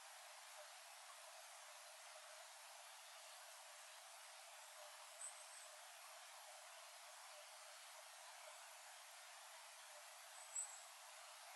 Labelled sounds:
Goldcrest (Regulus regulus)
- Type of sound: call